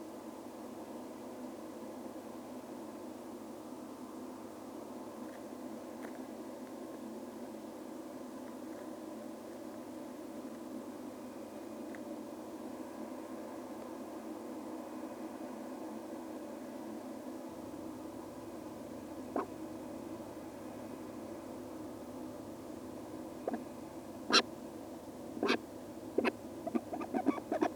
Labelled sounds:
Snow Petrel (Pagodroma nivea)
- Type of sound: call